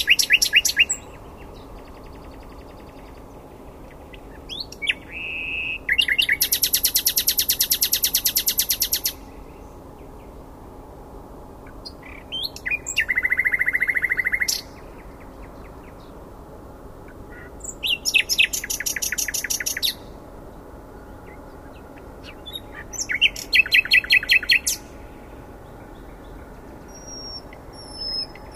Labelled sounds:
Common Nightingale (Luscinia megarhynchos)
- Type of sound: song